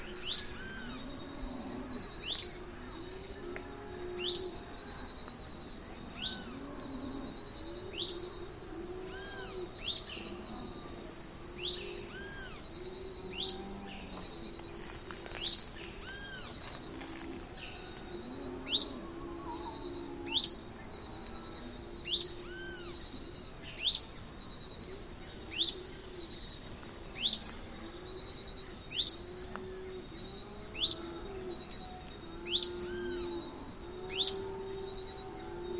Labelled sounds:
Yellow-olive Flatbill (Tolmomyias sulphurescens)
- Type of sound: call
- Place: Miranda, Mato Grosso do Sul, Brazil
- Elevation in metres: 110
- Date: 2015-06-15 16:55
- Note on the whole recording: No modification on small trees along a canal near Fazenda Sao Francisco, but no exact coordinates. Ferruginous Pygmy Owl call was whistled before to get response from the bird